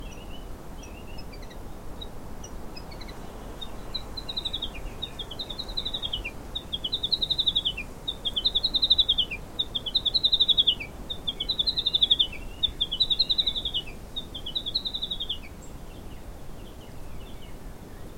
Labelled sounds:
Chatham Gerygone (Gerygone albofrontata)
- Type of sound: song
- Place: Chatham Islands, New Zealand
- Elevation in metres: 220
- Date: 2015-10-24 08:30
- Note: Singing male